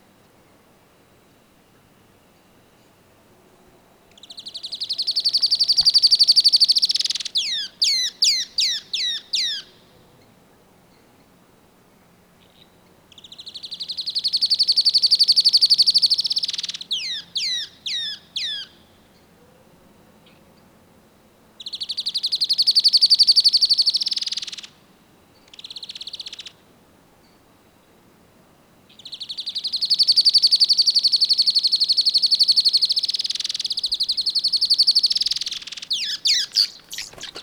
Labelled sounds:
Long-tailed Cinclodes (Cinclodes pabsti)
- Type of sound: song